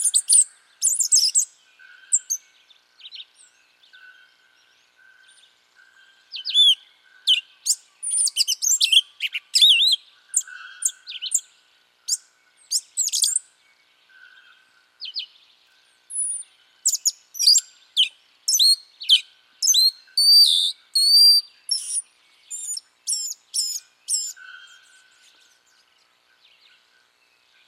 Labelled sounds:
Yellow-legged Thrush (Turdus flavipes)
- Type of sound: song